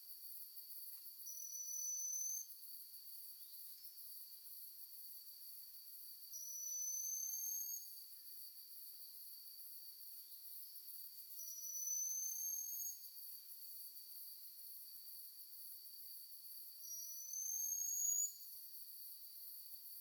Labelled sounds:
Black-streaked Puffbird (Malacoptila fulvogularis)
- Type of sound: call
- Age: adult
- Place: Sacramento Alto, La Paz, BO, Bolivia
- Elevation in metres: 2500
- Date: 2023-12-26 08:30